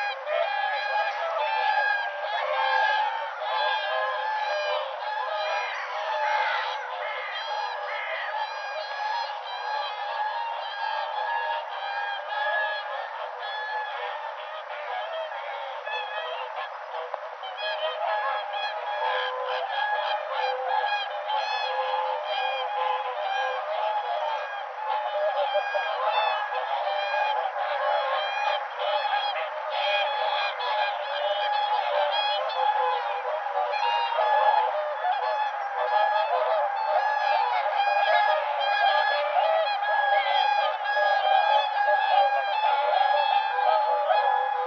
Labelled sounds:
Whooper Swan (Cygnus cygnus)
- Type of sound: call